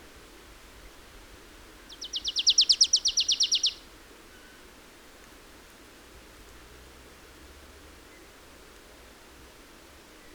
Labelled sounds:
Marsh Tit (Poecile palustris)
- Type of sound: song